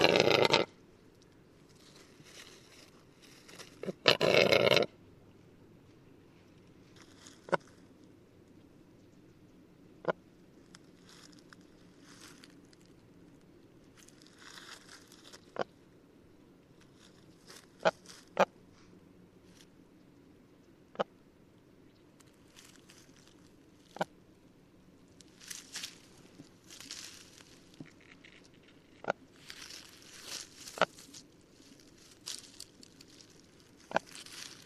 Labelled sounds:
Western Capercaillie (Tetrao urogallus)
- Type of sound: Display